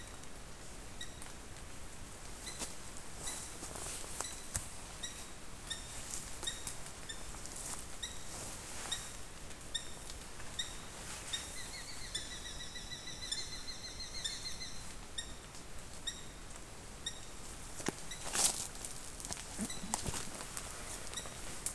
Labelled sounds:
Bat Falcon (Falco rufigularis)
- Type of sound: song
- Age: adult
- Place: Bocaina de Minas, Minas Gerais, Brazil
- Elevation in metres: 1100
- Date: 2023-07-20 07:00